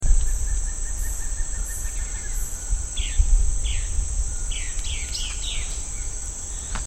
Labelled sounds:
Three-striped Flycatcher (Conopias trivirgatus)
- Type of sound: song
- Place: Careiro, Amazonas, Brazil
- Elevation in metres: 20
- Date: 2010-06-05 10:00